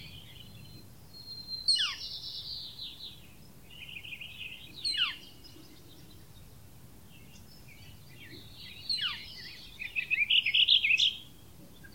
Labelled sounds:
Purple Finch (Haemorhous purpureus)
- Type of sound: song